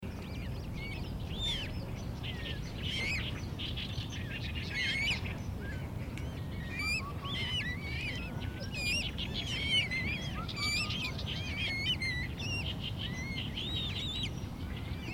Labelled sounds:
Eurasian Coot (Fulica atra)
- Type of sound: begging call, call
- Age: juvenile
- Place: Beijing, Yuanmingyuan Park, China
- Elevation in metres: 50
- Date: 2022-05-24 09:30
- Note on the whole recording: Zoom H5+NTG5